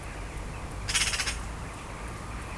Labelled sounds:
Eurasian Magpie (Pica pica)
- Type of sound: call
- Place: Le Mesnil-Saint-Denis, Yvelines, Île-de-France, France
- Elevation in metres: 170
- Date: 2020-12-07 22:00